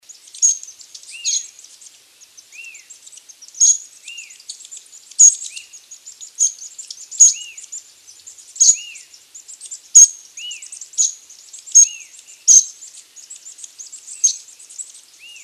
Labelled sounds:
Thorn-tailed Rayadito (Aphrastura spinicauda)
- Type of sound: call
- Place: Río Lenca, Parque Nacional Alerce Andino, Llanquihue, Los Lagos, Chile
- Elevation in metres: 170
- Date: 2020-02-25 16:15